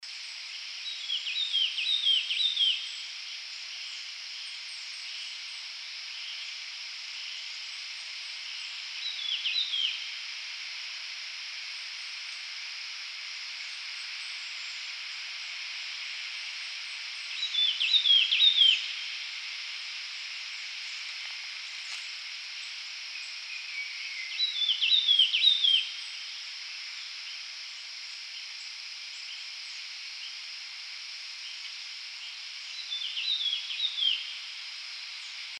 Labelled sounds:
Elegant Tit (Pardaliparus elegans)
- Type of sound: call
- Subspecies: visayanus
- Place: Nug-As Forest, Alcoy, Cebu, Central Visayas, Philippines
- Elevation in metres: 750
- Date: 2020-02-29 09:03